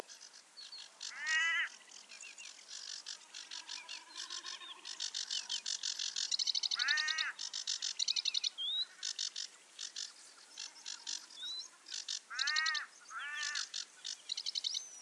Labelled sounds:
Hooded Crow (Corvus cornix)
- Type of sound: flight call
- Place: Lawki Swamp, Biebrza NP, Gm. Trzcianne, moniecki, podlaskie, Poland
- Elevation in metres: 100
- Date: 2020-05-22 5:30